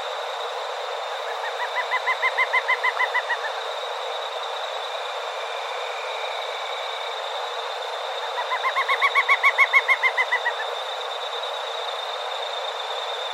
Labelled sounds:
Koepcke's Screech Owl (Megascops koepckeae)
- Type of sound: song